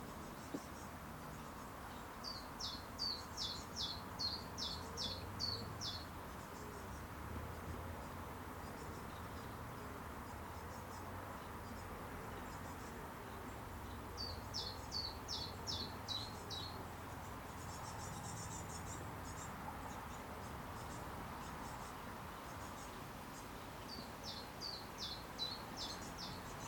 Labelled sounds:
Common Chiffchaff (Phylloscopus collybita)
- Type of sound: song
- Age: adult
- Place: Kreisfreie Stadt Kaiserslautern (near Kaiserslautern), Rheinland-Pfalz, Germany
- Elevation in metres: 220
- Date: 2021-07-19 16:00